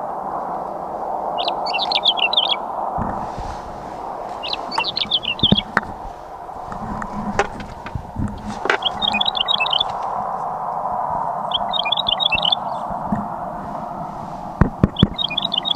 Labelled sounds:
Large-billed Lark (Galerida magnirostris)
- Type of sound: call